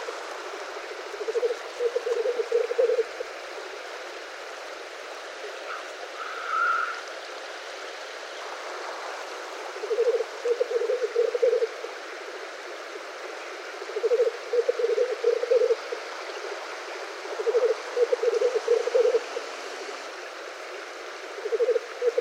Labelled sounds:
Black Grouse (Lyrurus tetrix)
- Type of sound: song